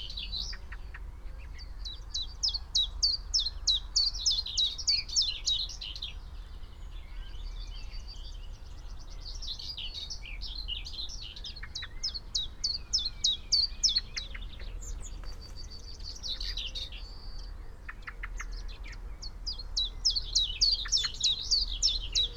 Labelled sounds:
Common Chiffchaff (Phylloscopus collybita)